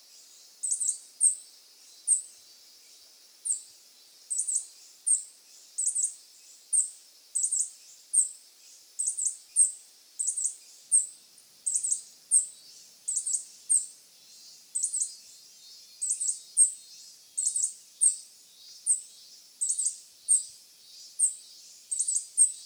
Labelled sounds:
Great-billed Hermit (Phaethornis malaris)
- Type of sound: song